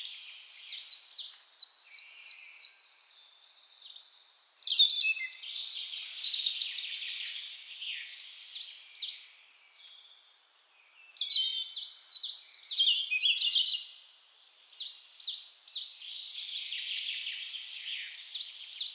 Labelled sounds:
Willow Tit (Poecile montanus)
- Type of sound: song